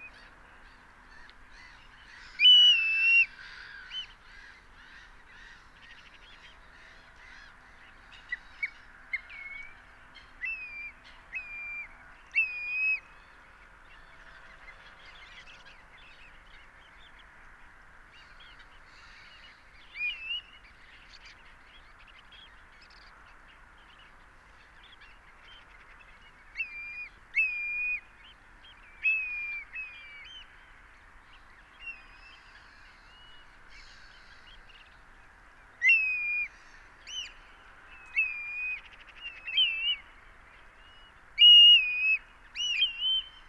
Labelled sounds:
Grey Plover (Pluvialis squatarola)
- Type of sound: call